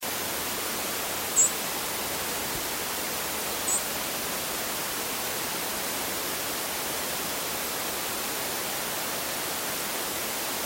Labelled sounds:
Song Sparrow (Melospiza melodia)
- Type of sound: flight call
- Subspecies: melodia
- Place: Croton Point Park, Croton-on-Hudson, Westchester County, New York, United States
- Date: 2013-11-05 15:00